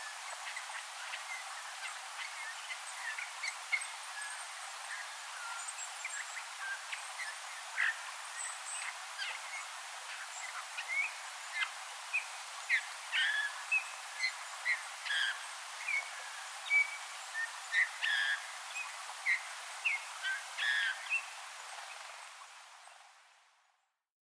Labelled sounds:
Eurasian Bullfinch (Pyrrhula pyrrhula)
- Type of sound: song